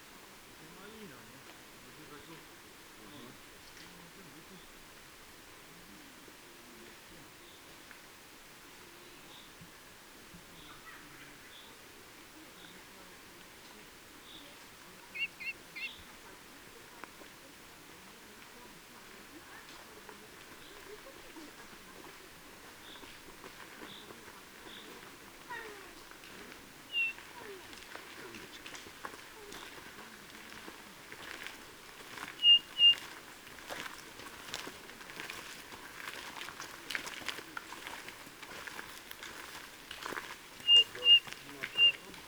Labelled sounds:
Ring Ouzel (Turdus torquatus)
- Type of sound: subsong